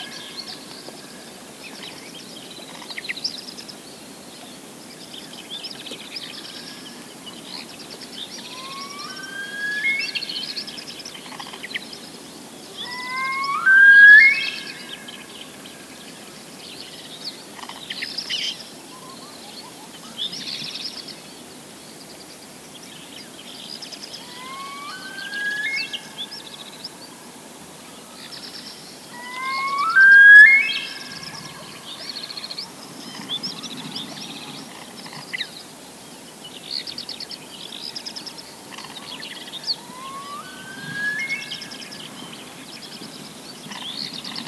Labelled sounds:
Caspian Snowcock (Tetraogallus caspius)
- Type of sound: song